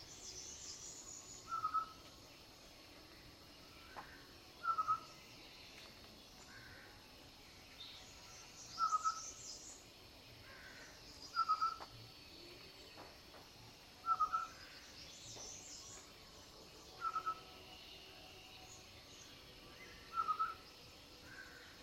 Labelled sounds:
Streak-breasted Scimitar Babbler (Pomatorhinus ruficollis)